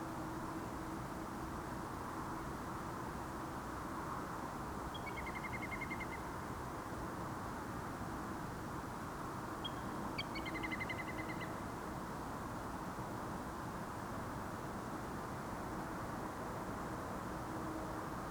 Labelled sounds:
Little Grebe (Tachybaptus ruficollis)
- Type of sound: nocturnal flight call